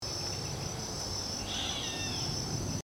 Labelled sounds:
Roadside Hawk (Rupornis magnirostris)
- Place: Km 04 - Laurentino - Santa Catarina, Brazil
- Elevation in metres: 350
- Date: 2008-11-02 14:45